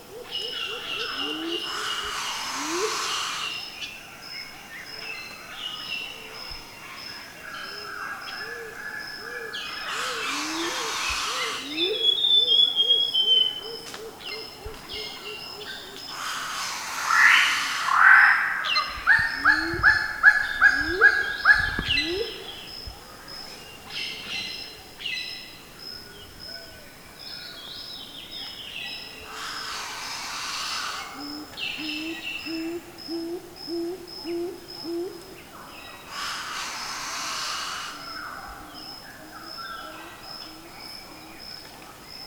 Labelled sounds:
Ochre-breasted Catbird (Ailuroedus stonii)
- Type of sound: call